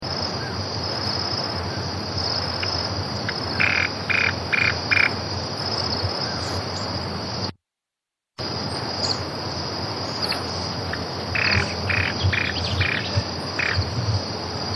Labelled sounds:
Ochre-faced Tody-Flycatcher (Poecilotriccus plumbeiceps)
- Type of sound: call
- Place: Río Tueras, Chuquisaca, Bolivia
- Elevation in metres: 950
- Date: 1992-03-17
- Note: Early morning. A silent interval of 50 seconds was removed